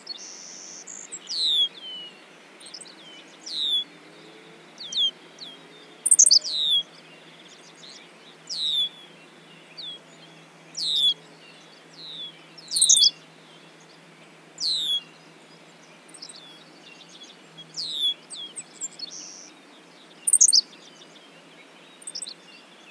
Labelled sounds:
Henslow's Sparrow (Centronyx henslowii)
- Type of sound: song